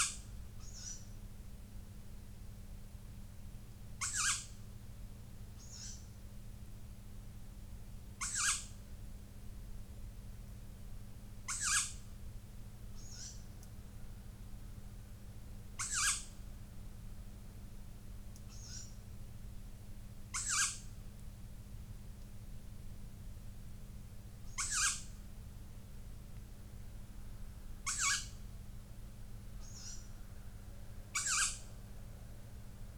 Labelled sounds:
Tawny Owl (Strix aluco)
- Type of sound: call